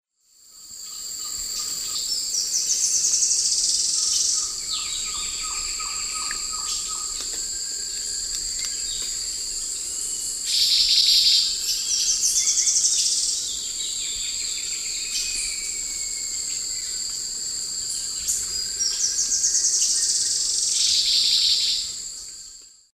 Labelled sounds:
Chestnut-shouldered Antwren (Euchrepomis humeralis)
- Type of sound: song
- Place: Orellana: Right (s) bank Río Napo opposite 'La Selva Lodge' and 'Sacha Lodge', Ecuador
- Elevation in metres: 235